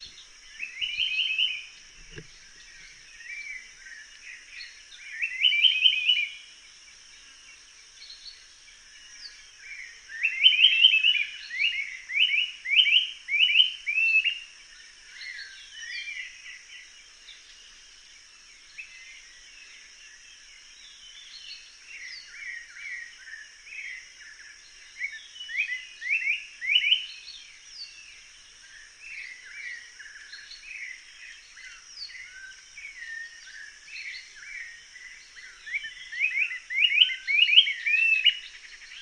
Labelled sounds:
Bright-rumped Attila (Attila spadiceus)
- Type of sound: song
- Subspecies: flammulatus
- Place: Mecayapan, Veracruz, Mexico
- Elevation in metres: 550
- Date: 2017-06-28 10:30